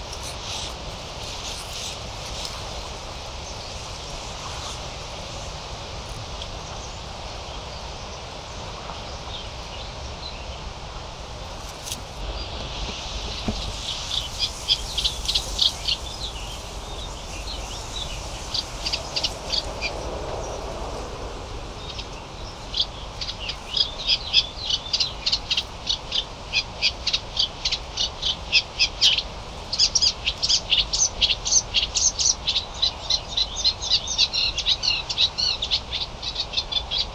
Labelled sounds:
Eurasian Reed Warbler (Acrocephalus scirpaceus)
- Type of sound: song